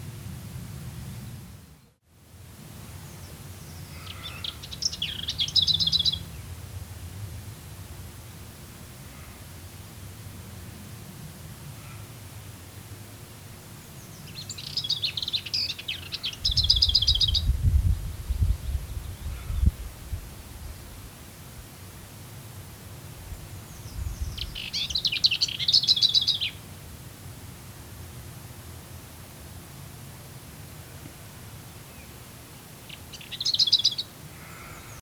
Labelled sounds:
Lesser Whitethroat (Curruca curruca)
- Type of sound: subsong